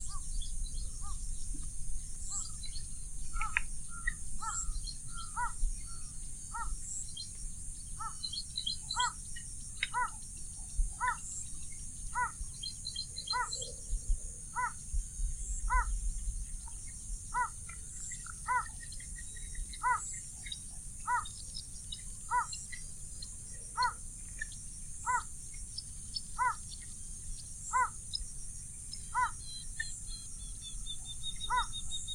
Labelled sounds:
Yellow Bittern (Ixobrychus sinensis)
- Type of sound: call
- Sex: male
- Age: adult
- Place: Madayikonam, Thrissur, Kerala, India
- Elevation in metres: 0
- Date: 2021-08-01 09:00
- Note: Possibly a breeding call